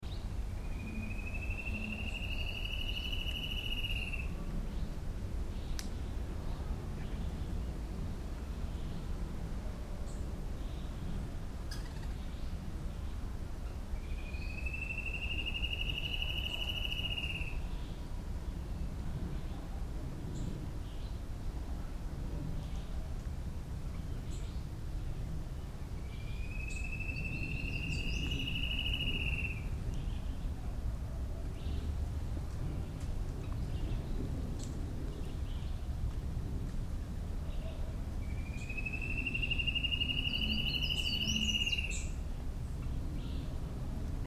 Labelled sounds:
Spot-backed Antshrike (Hypoedaleus guttatus)
- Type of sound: song
- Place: Nazaré Paulista, São Paulo, Brazil
- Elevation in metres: 1100
- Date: 2014-09-17 07:30